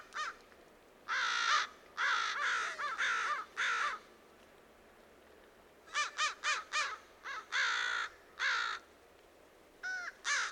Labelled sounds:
American Crow (Corvus brachyrhynchos)
- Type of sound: call